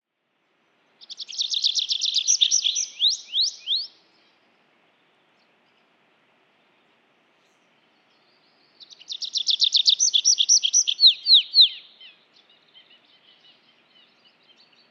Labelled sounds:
Tree Pipit (Anthus trivialis)
- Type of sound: song
- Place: Bådahällan, Umeå Municipality, Västerbotten County, Sweden
- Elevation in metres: 0
- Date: 2023-05-10 08:00